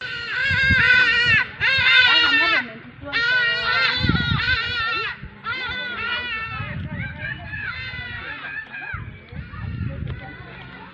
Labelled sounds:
Hadada Ibis (Bostrychia hagedash)
- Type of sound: flight call
- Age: adult
- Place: Loitokitok forest near the outward bound school, Kenya
- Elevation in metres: 1800
- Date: 2021-05-27 13:17